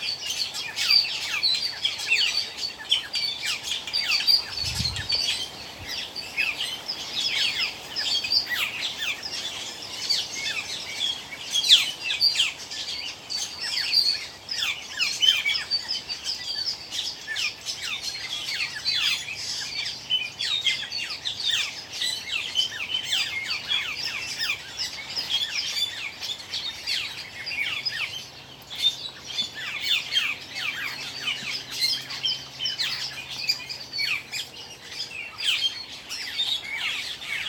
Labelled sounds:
Australasian Figbird (Sphecotheres vieilloti)
- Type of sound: song